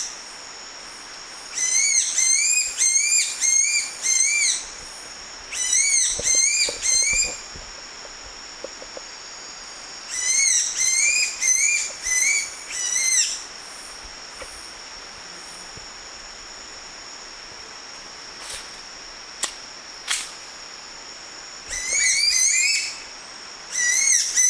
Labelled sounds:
Northern Golden Bulbul (Hypsipetes longirostris)
- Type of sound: call